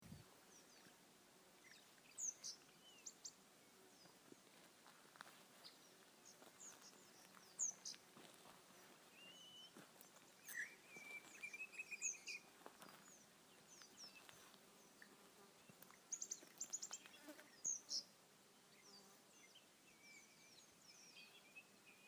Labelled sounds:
Slaty-backed Thornbill (Acanthiza robustirostris)
- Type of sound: song
- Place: Ularring, Western Australia, Australia
- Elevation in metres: 500
- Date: 2013-03-19 10:30
- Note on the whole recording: Recording on an iPhone, unmodified. Dry mulga (Acacia aneura) woodland. The Slaty-backed Thornbill is most clearly audible in the first 10 seconds as a strident, descending, repeated 'stree-chip'. At 0:11 a Spiny-cheeked Honeyeater calls and from around 0:17 onwards White-fronted Honeyeaters are audible (particularly clear at 0:24). The Slaty-backed Thornbill was an adult travelling as part of a feeding flock of thornbills dominated by Chestnut-rumped Thornbill, which is responsible for the higher pitched calls in the background, for example between 0:36 and 0:40. Slaty-backed Thornbills tend to move in the higher strata of the taller acacia trees in these flocks and are often more shy and mobile than the Chestnut-rumped Thornbills or Inland Thornbills they associate with